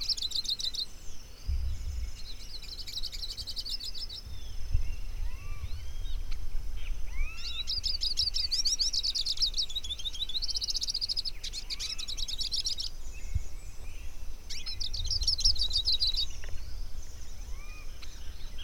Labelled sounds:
Hooded Siskin (Spinus magellanicus)
- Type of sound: song